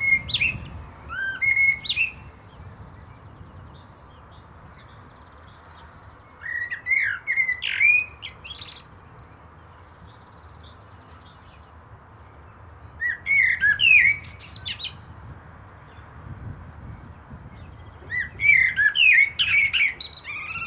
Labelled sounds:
Common Blackbird (Turdus merula)
- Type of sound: song